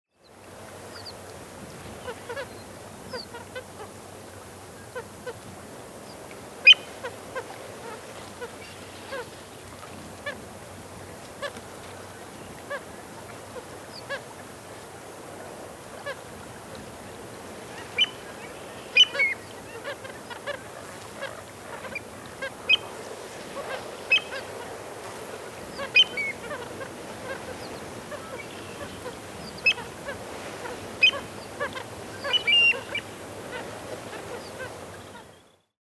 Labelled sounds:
American Avocet (Recurvirostra americana)
- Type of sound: call
- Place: Cheyenne Bottoms, Barton County, Kansas, United States
- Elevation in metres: 550
- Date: 2015-05-24 13:44
- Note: loud calls and contact calls, a few pairs feeding in shallow water